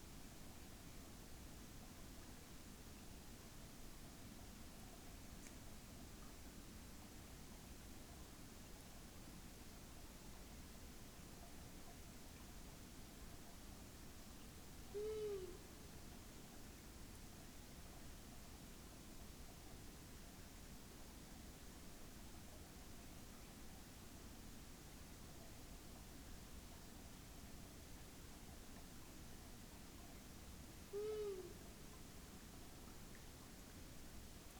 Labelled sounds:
Long-eared Owl (Asio otus)